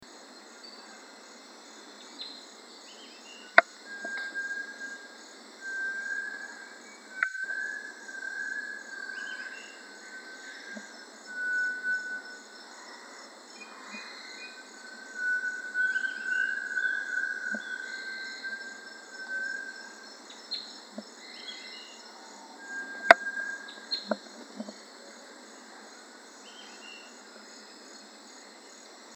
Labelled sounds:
Variegated Tinamou (Crypturellus variegatus)
- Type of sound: song
- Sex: male
- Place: Ilhas Lago Balbina, Brazil
- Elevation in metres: 40
- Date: 2013-12-04 06:00